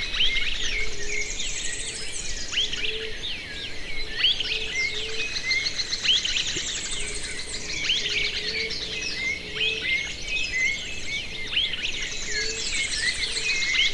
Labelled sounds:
Streaked Flycatcher (Myiodynastes maculatus)
- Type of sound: dawn song